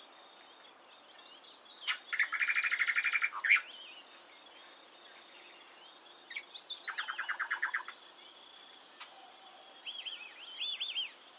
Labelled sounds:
Lesser Swamp Warbler (Acrocephalus gracilirostris)
- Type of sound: song